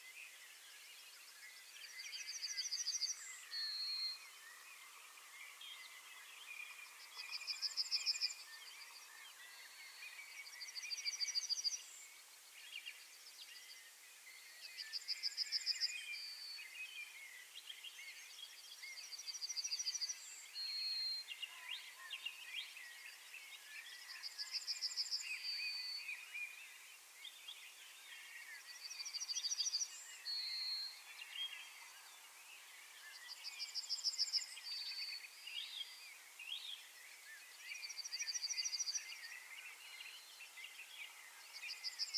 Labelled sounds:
Yellowhammer (Emberiza citrinella)
- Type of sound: song